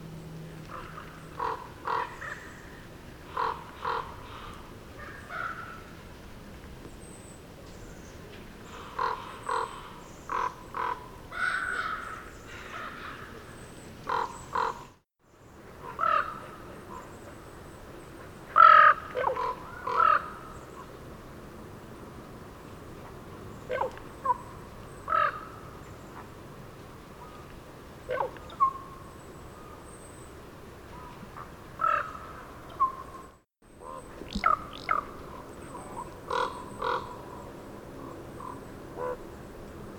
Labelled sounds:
Northern Raven (Corvus corax)
- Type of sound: call